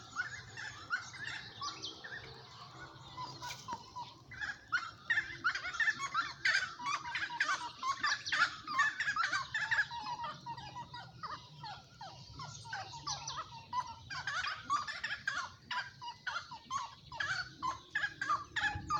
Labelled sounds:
Grey-cowled Wood Rail (Aramides cajaneus)
- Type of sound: bird in hand
- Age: adult
- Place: Municipio José Ángel Lamas, Aragua, Venezuela
- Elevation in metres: 440
- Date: 2020-06-02 07:30
- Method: field recording, in the hand